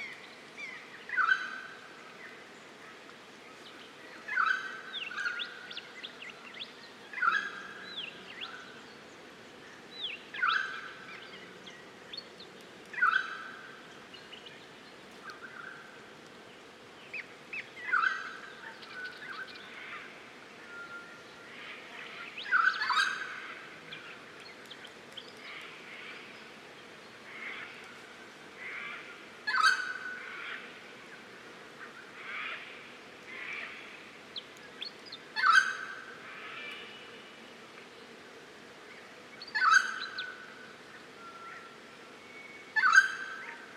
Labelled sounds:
Noisy Friarbird (Philemon corniculatus)